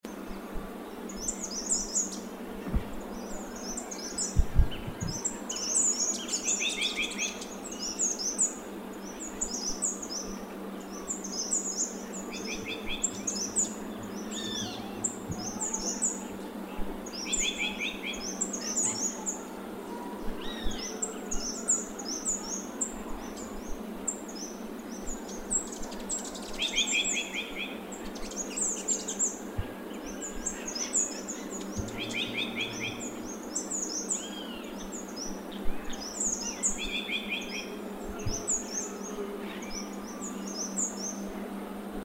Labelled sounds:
Chestnut-vented Conebill (Conirostrum speciosum)
- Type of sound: call, song
- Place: Três Lagoas, Mato Grosso do Sul, Brazil
- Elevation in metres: 320
- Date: 2011-09-13 07:00